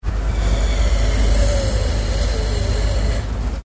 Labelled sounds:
Andean Condor (Vultur gryphus)
- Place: Providencia, Santiago, Región Metropolitana, Chile
- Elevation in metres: 600
- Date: 2021-01-06 10:30
- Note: Este ejemplar juvenil hace esta sonoridad vocal, Bufido, dentro de una Jaula Transportadora